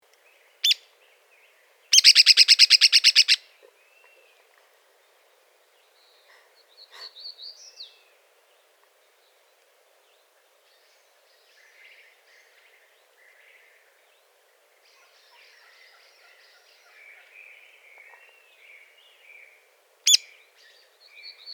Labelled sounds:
Arizona Woodpecker (Leuconotopicus arizonae)
- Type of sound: begging call
- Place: Madera Canyon, Santa Cruz Co., Arizona, United States
- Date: 2009-06-03 06:00
- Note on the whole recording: calls from an older nestling